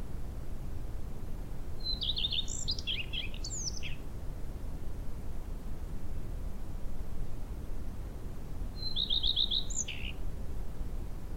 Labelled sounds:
Common Redstart (Phoenicurus phoenicurus)
- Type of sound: song